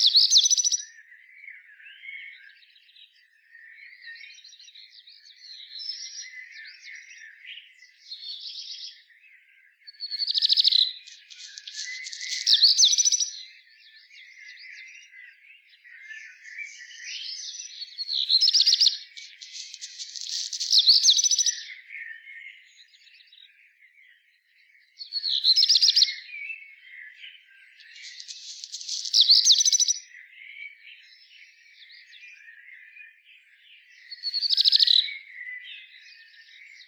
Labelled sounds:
Black Redstart (Phoenicurus ochruros)
- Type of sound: song